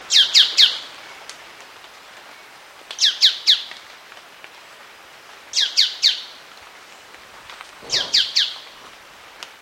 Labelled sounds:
Choco Tapaculo (Scytalopus chocoensis)
- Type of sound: song?
- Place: Barbacoas, RN El Pangan, Narino, Colombia
- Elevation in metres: 1000
- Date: 2004-08-17 9:42
- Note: Hembra?? Se asomo despues del playback, pero no canto